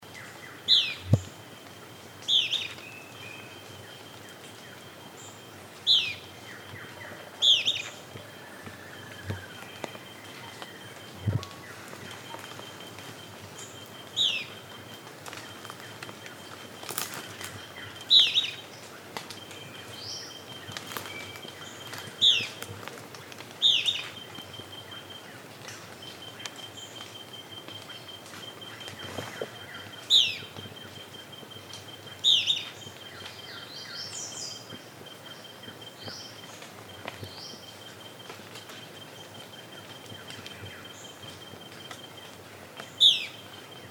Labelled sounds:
Euler's Flycatcher (Lathrotriccus euleri)
- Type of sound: song
- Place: Reserva Ecológica de Guapi Açu (REGUA), RJ, Brazil
- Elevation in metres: 30
- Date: 2014-08-06 07:08
- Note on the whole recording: Lengthier cut of natural song from bird along Sao Jose Trail north of main wetlands. Noise below 100Hz filtered, and signal amplified a few dB